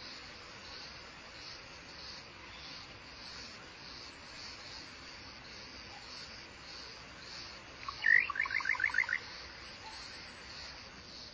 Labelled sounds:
Little Nightjar (Setopagis parvula)